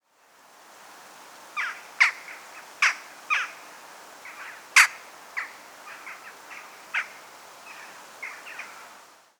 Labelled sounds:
Western Jackdaw (Coloeus monedula)
- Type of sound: flight call
- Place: Tartu, Tartu City, Tartu maakond, Estonia
- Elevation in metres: 70
- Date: 2023-09-02 07:30